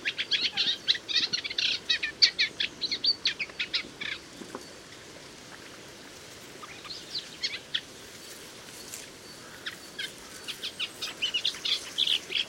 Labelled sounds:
Moustached Warbler (Acrocephalus melanopogon)
- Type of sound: song